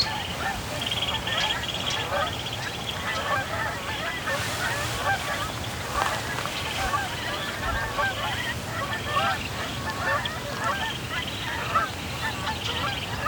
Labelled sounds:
Canada Goose (Branta canadensis)
- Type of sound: flight call